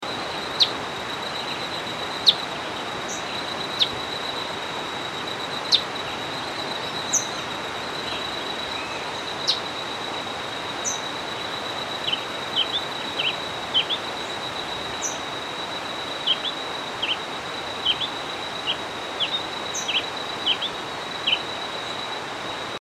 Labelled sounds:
Ruby-crowned Tanager (Tachyphonus coronatus)
- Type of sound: call, song
- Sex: male
- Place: Campos do Jordão, São Paulo, Brazil
- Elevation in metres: 1200
- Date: 2018-12-30 06:30